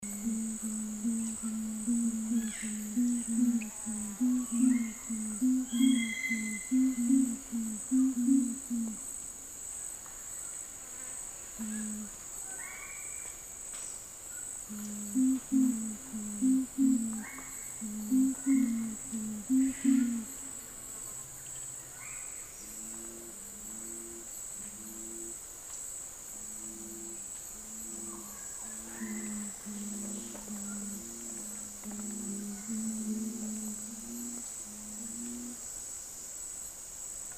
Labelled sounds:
White-necked Coucal (Centropus ateralbus)
- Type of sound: call
- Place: Tuve, behind Kimbe Bay, New Britain, Papua New Guinea
- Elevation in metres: 170
- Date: 2009-08-19 17:00